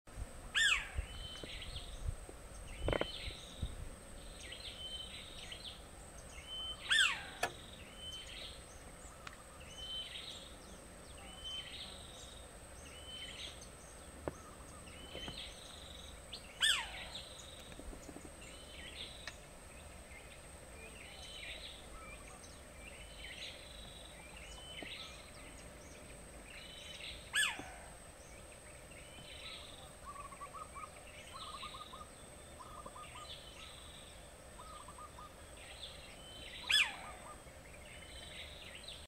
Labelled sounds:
Blue-winged Pitta (Pitta moluccensis)
- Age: adult
- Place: Sekinchan, Selangor, Malaysia
- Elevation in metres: 10
- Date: 2021-02-28 11:30